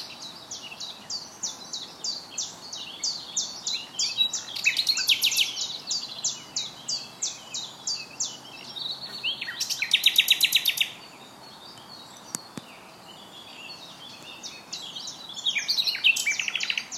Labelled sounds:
Common Nightingale (Luscinia megarhynchos)
- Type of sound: song